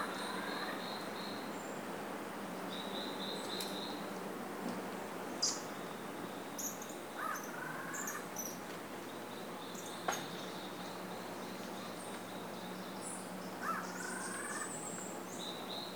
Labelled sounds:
Black-crowned Antshrike (Thamnophilus atrinucha)
- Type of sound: call